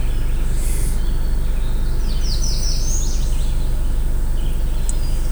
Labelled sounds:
American Redstart (Setophaga ruticilla)
- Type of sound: song
- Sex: male
- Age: adult
- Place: Marais Des Carouges, Amherst, Les Laurentides, Quebec, Canada
- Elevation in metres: 280
- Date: 2023-07-05 07:20
- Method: in the hand